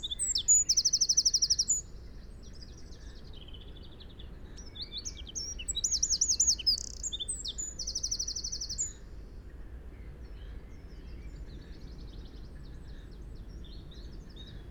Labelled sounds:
Eurasian Wren (Troglodytes troglodytes)
- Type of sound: song